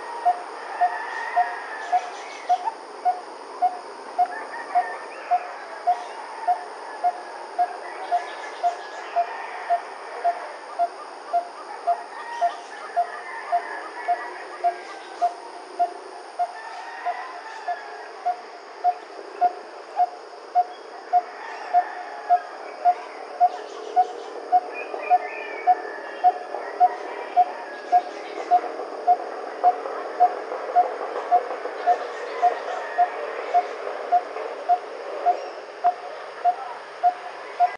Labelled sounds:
Everett's White-eye (Zosterops everetti)
- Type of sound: call